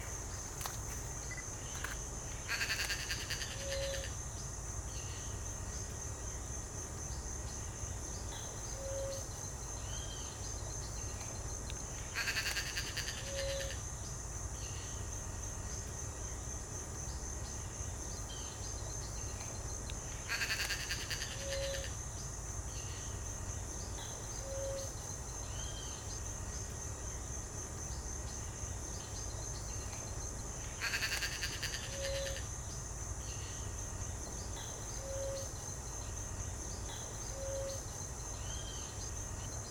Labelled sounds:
Snail Kite (Rostrhamus sociabilis)
- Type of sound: song
- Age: juvenile
- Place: Alfredo Vasquez Cobo International Airport - LET (near Leticia), Leticia, Amazonas, Colombia
- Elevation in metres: 80
- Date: 2019-06-20 10:30
- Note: El ave fue encontrada perchada en un árbol de Monguba, en el borde del humedal central del antiguo Club Deportivo Amazonas, en la zona forestal frente al Aeropuerto Internacional General Alfredo Vásquez Cobo de la ciudad de Leticia